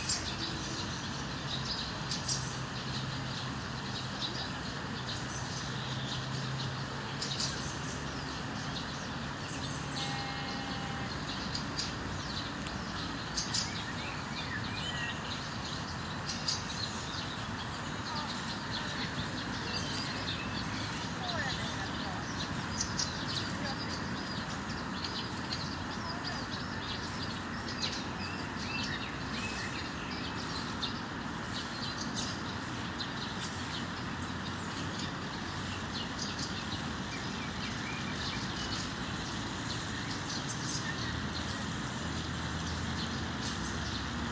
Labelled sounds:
Eurasian Reed Warbler (Acrocephalus scirpaceus)
- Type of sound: song